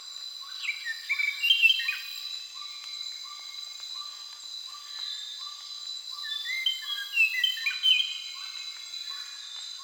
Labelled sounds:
Spotted Fantail (Rhipidura perlata)
- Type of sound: song
- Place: Lenggor, Mersing District (near Kahang), Johor, Malaysia
- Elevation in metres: 60
- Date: 2023-07-23 07:00